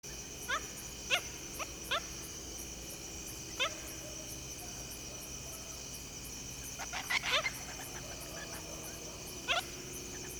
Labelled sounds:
Black Skimmer (Rynchops niger)
- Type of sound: flight call
- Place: Chomes, Puntarenas, Costa Rica
- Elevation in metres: 0
- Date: 2017-01-23 21:00